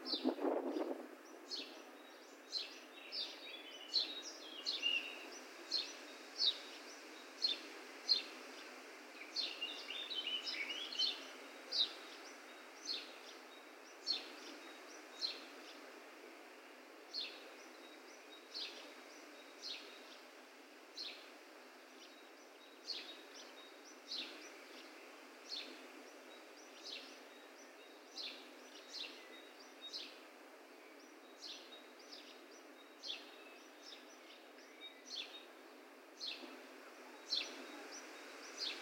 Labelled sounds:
House Sparrow (Passer domesticus)